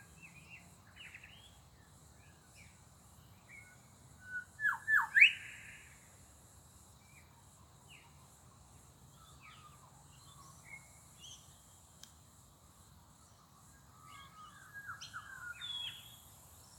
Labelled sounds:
Grey Shrikethrush (Colluricincla harmonica)